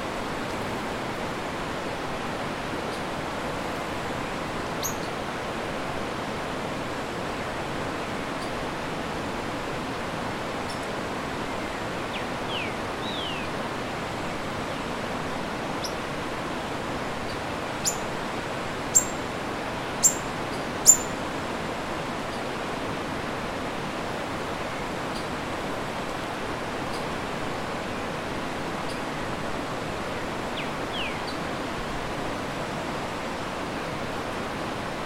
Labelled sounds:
Yellow-olive Flatbill (Tolmomyias sulphurescens)